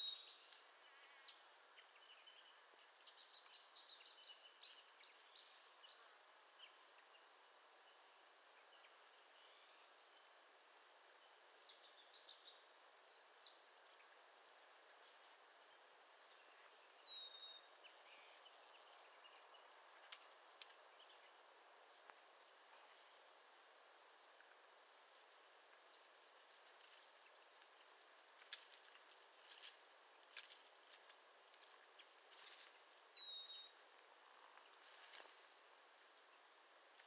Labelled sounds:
Eared Quetzal (Euptilotis neoxenus)